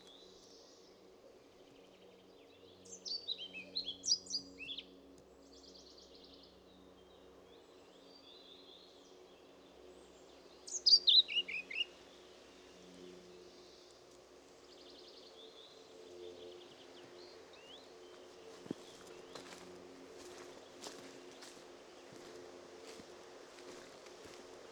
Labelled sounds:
European Pied Flycatcher (Ficedula hypoleuca)
- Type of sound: song